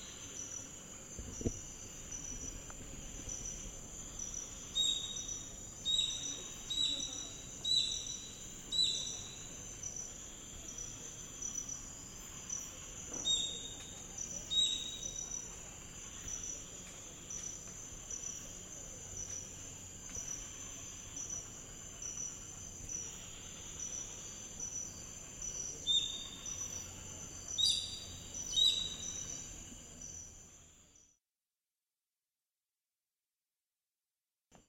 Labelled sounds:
Wallace's Hawk-Eagle (Nisaetus nanus)
- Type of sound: call